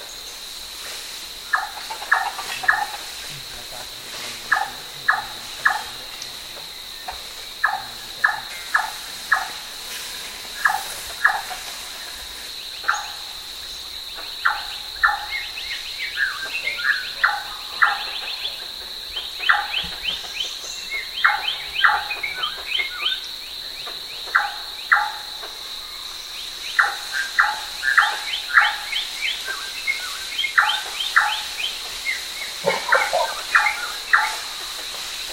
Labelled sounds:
Large-tailed Nightjar (Caprimulgus macrurus)
- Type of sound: call